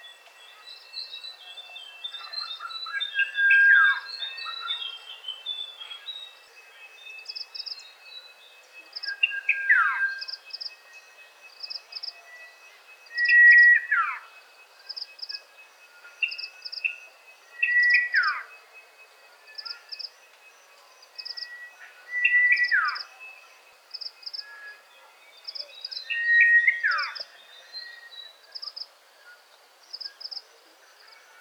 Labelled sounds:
Brown Illadopsis (Illadopsis fulvescens)